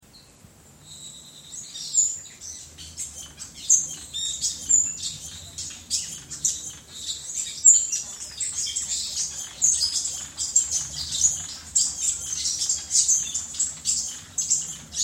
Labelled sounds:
Long-tailed Sabrewing (Pampa excellens)
- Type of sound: song
- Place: Catemaco, Veracruz, Mexico
- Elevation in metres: 420
- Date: 2017-04-14 14:18
- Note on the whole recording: Same bird as XC411904